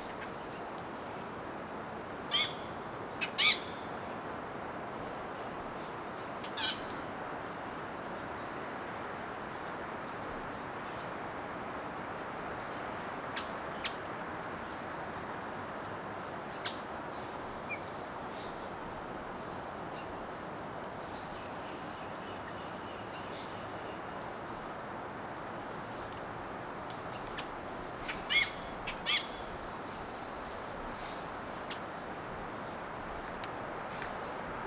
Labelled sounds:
Austral Blackbird (Curaeus curaeus)
- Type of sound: call